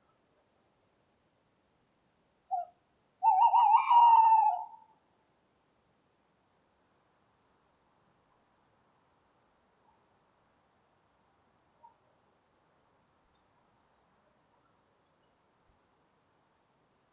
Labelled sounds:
Tawny Owl (Strix aluco)